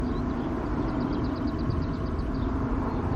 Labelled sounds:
Lesser Whitethroat (Curruca curruca)
- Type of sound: song
- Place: Gmina Chojna (near Krajnik Dolny), Powiat gryfiński, Zachodniopomorskie, Poland
- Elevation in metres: 0
- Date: 2022-05-20 13:29